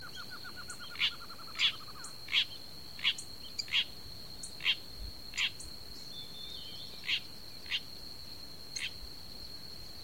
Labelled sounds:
House Wren (Troglodytes aedon)
- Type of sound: call
- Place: Poções, Bahia, Brazil
- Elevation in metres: 900
- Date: 2017-02-19 6:20